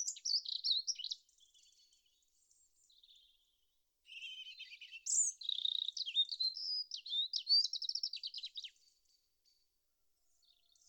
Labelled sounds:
European Robin (Erithacus rubecula)
- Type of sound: song